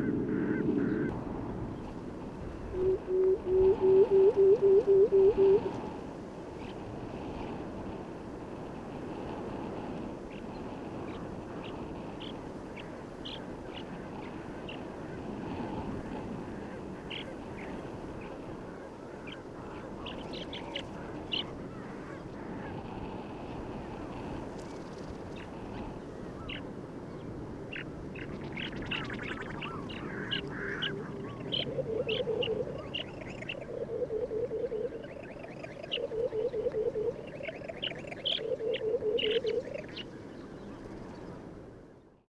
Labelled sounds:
Pectoral Sandpiper (Calidris melanotos)